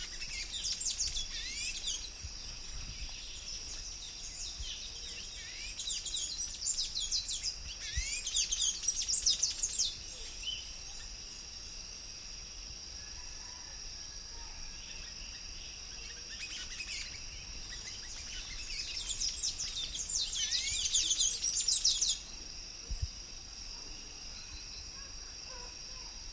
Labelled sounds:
Palm Tanager (Thraupis palmarum)
- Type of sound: song
- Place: Suaita, Santander, Colombia
- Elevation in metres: 1400
- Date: 2003-04-08 5:45